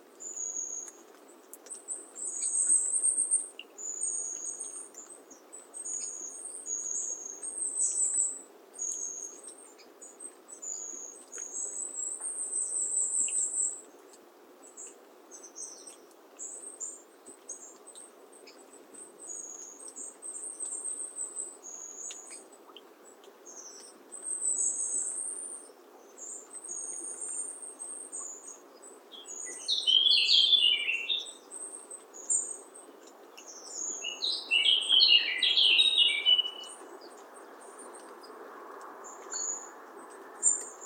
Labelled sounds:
Common Firecrest (Regulus ignicapilla)